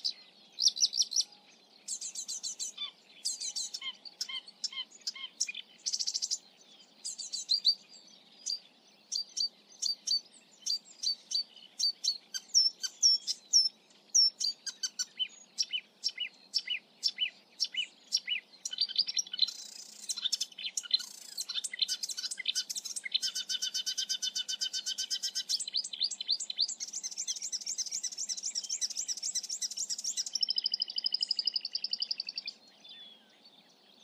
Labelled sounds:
Marsh Warbler (Acrocephalus palustris)
- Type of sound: song